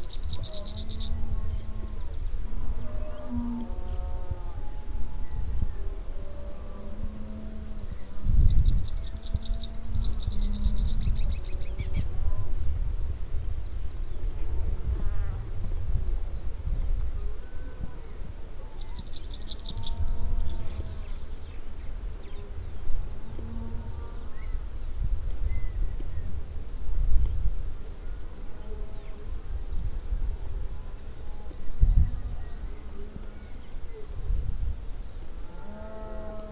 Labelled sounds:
Greater Yellow Finch (Sicalis auriventris)
- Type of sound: song